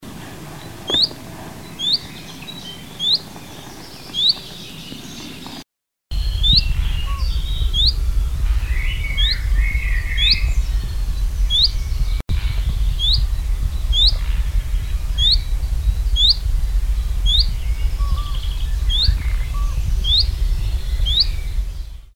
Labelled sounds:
Common Chiffchaff (Phylloscopus collybita)
- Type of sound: call
- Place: Hallands Väderö, Sweden
- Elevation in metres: 20
- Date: 2019-05-20 11:00